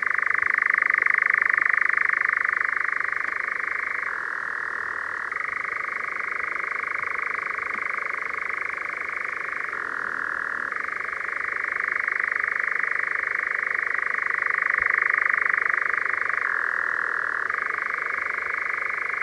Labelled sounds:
European Nightjar (Caprimulgus europaeus)
- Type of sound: song